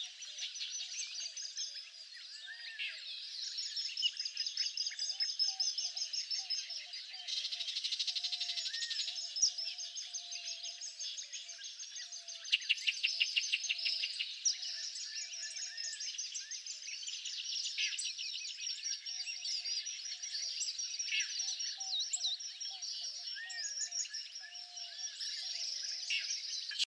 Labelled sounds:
Least Grebe (Tachybaptus dominicus)
- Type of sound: begging call